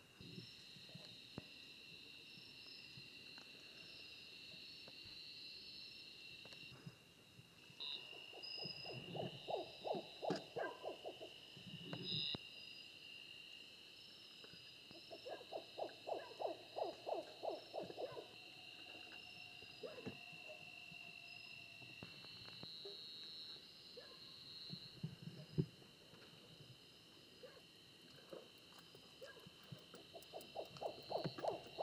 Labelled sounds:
Mottled Owl (Strix virgata)
- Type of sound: song